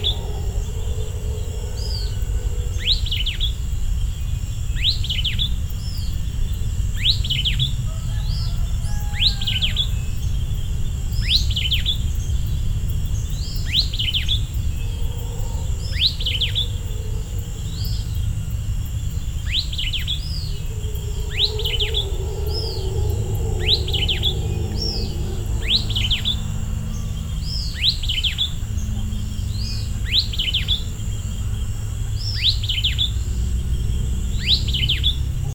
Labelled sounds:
Streaked Flycatcher (Myiodynastes maculatus)
- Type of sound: song